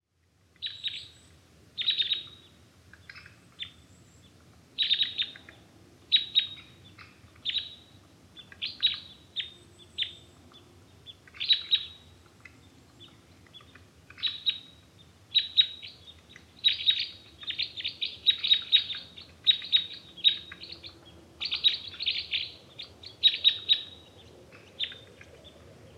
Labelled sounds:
Parrot Crossbill (Loxia pytyopsittacus)
- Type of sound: flight call
- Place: Sönnerstgrundet, Umeå, Västerbottens län, Sweden
- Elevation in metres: 0
- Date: 2023-10-21 08:00